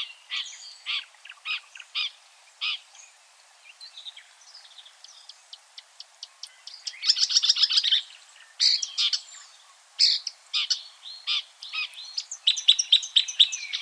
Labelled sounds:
Marsh Warbler (Acrocephalus palustris)
- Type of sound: song